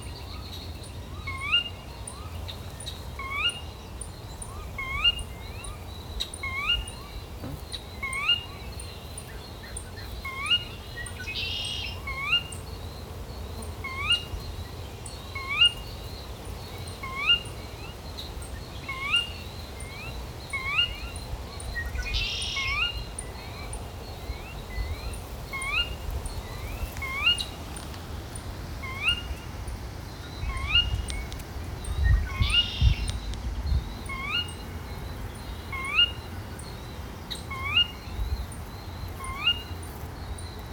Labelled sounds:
Sora (Porzana carolina)
- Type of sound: song